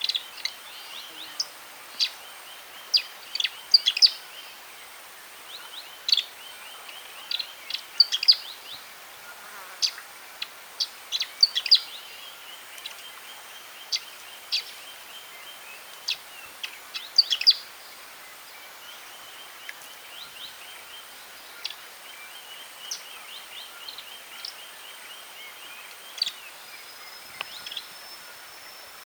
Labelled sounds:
White-banded Swallow (Atticora fasciata)
- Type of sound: call
- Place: Cristalino Jungle Lodge, Alta Floresta, Mato Grosso, Brazil
- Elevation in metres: 260
- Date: 2018-10-14 10:00
- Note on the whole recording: One dead branch overhanging the river, about 30ft away